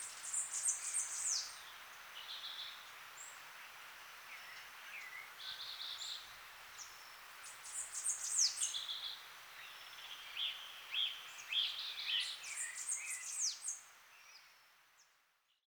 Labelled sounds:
Pale-browed Treehunter (Cichlocolaptes leucophrus)